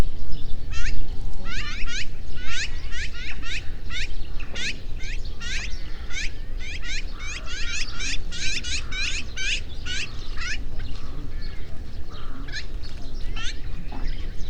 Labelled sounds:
Azure-winged Magpie (Cyanopica cyanus)
- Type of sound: call
- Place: Ulaanbaatar, Xan-Uul, Ulaanbaatar, Mongolia
- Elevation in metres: 1200
- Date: 2023-05-21 10:35